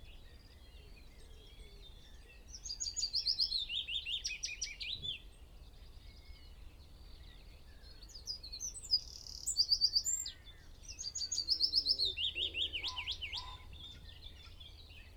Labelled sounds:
Willow Warbler (Phylloscopus trochilus)
- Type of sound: song